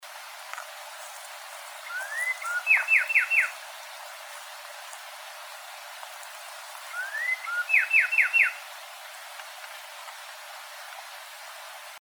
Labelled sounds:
Coraya Wren (Pheugopedius coraya)
- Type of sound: song
- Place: Finca El Danubio, Morelia (Caquetá), Colombia
- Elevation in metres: 400
- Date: 2020-10-17 09:30